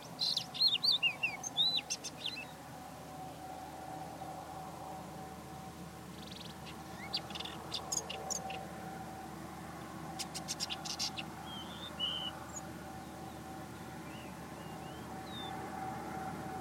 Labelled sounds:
Sabota Lark (Calendulauda sabota)
- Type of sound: mimicking